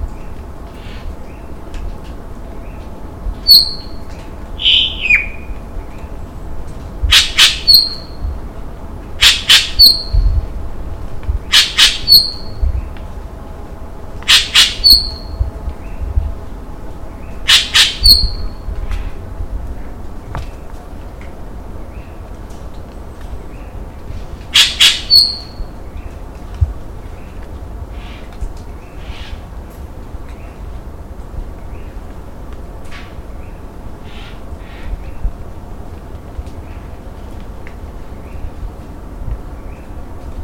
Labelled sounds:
Black-collared Jay (Cyanolyca armillata)
- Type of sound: song